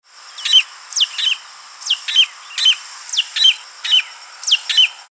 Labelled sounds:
Yellow-rumped Marshbird (Pseudoleistes guirahuro)
- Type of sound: song
- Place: Ivira Ocai, Corrientes, Argentina
- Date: 2000-10-25